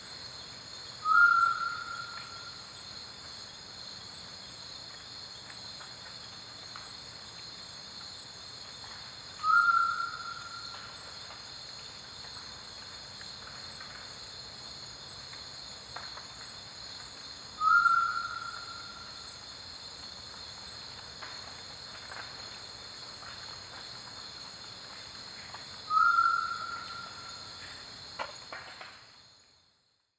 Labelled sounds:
Sulawesi Scops Owl (Otus manadensis)